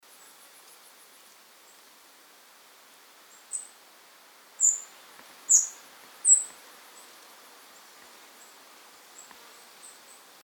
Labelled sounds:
Crimson-crowned Flowerpecker (Dicaeum nehrkorni)
- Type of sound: call
- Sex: male, uncertain
- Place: Wolo, Kolaka Regency, South East Sulawesi, Indonesia
- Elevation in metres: 2270
- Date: 2018-09-20 13:21